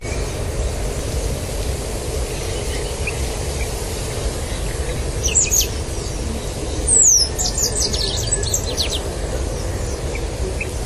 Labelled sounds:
Shiny Cowbird (Molothrus bonariensis)
- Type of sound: song
- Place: Ruta 31 Salto, Uruguay
- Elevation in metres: 80
- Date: 2011-01-09 11:00